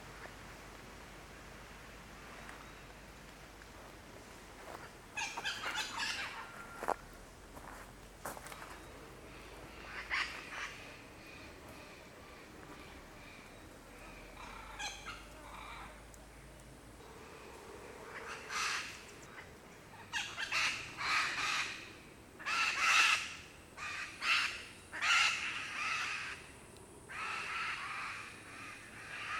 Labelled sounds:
Chestnut-fronted Macaw (Ara severus)
- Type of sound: call, flight call, song
- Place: Colosó, Sucre, Colombia
- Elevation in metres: 130
- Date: 2017-02-18 17:00